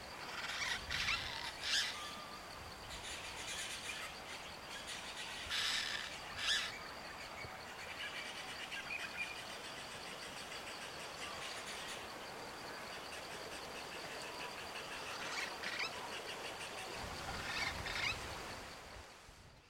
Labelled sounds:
Long-tailed Glossy Starling (Lamprotornis caudatus)
- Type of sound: call, song
- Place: Karfiguela, Comoé, Burkina Faso
- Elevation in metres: 280
- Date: 2017-07-02 10:00
- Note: Coming from a little group of 6 birds in an agricultural area